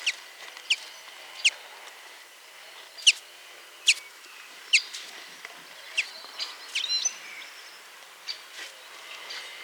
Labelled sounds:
Common Chaffinch (Fringilla coelebs)
- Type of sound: flight call
- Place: Rogliano, Haute-Corse, Corse, France
- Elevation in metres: 0
- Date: 2019-04-13 07:00